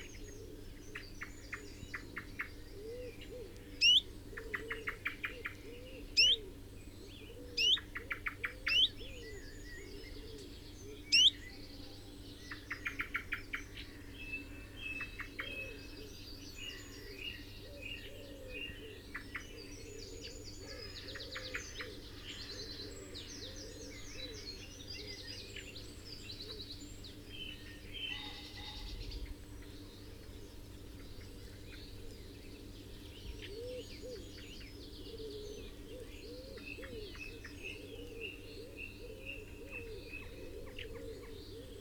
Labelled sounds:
Common Chiffchaff (Phylloscopus collybita)
- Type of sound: call